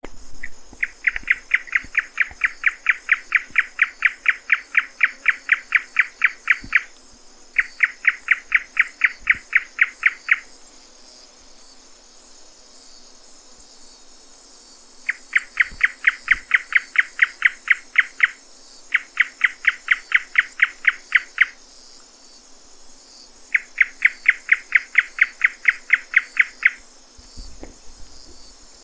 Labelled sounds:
Serra Antwren (Formicivora serrana)
- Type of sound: song
- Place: João Neiva, State of Espírito Santo, Brazil
- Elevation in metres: 360
- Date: 2019-02-09 10:00